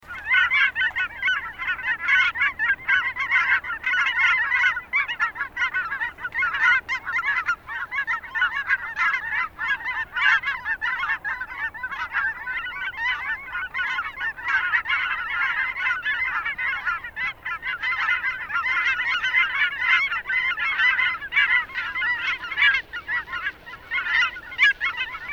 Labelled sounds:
Cackling Goose (Branta hutchinsii)
- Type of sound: call
- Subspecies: minima
- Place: Ridgefield National Wildlife Refuge, Clark Co., Washington, United States
- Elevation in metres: 20
- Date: 2011-12-23 15:30
- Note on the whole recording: natural vocalization; calls from a large flock of birds flying